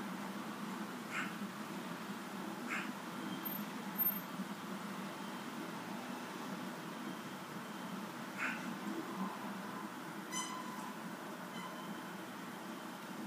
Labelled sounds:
Eurasian Magpie (Pica pica)
- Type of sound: call